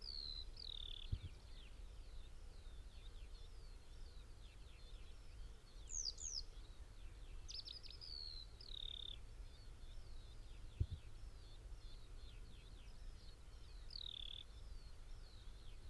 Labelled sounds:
Western Yellow Wagtail (Motacilla flava)